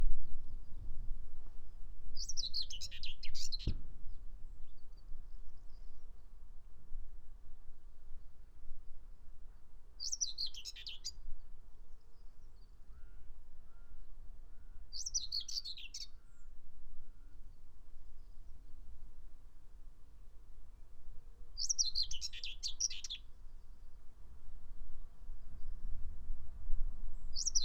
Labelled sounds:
Common Whitethroat (Curruca communis)
- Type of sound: song
- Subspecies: communis
- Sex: male
- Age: adult
- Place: Ryedale District, (near Helperthorpe), North Yorkshire, England, United Kingdom
- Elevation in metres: 80
- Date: 2020-07-26 06:30
- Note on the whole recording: Whitethroat song ... xlr SASS on tripod to MixPre3 ... not edited ... background noise